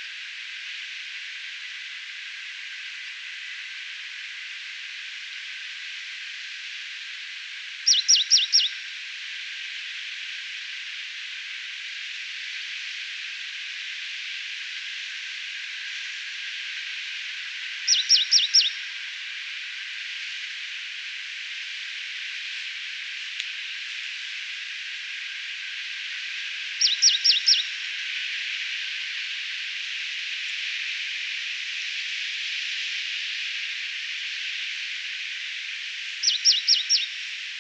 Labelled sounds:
Dusky Warbler (Phylloscopus fuscatus)
- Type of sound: song